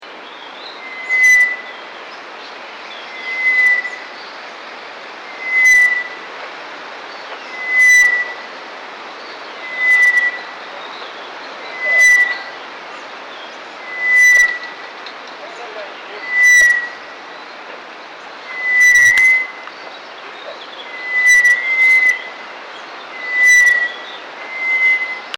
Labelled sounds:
Albertine Sooty Boubou (Laniarius holomelas)
- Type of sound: call
- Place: Volcanoes National Park, Rwanda
- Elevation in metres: 2759
- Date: 2009-09-26 09:05
- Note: towards end of recording a 2nd bird also calls